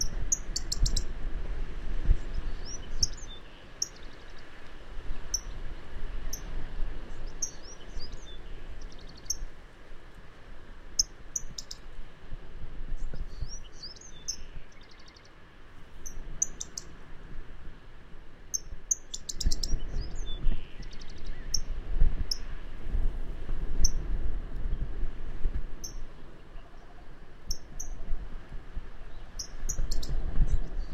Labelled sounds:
Pyrrhuloxia (Cardinalis sinuatus)
- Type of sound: call
- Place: General Bravo, Nuevo León, Mexico
- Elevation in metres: 260
- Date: 2017-04-11 10:00